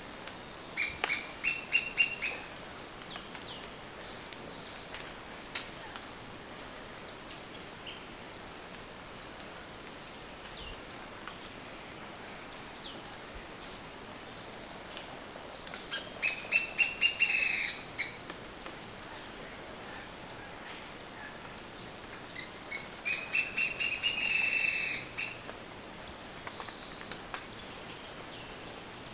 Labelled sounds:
Plumbeous-crowned Tyrannulet (Phyllomyias plumbeiceps)